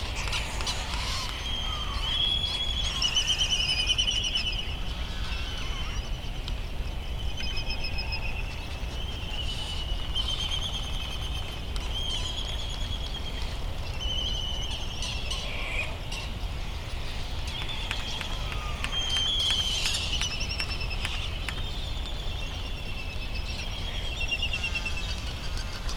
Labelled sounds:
Laysan Albatross (Phoebastria immutabilis)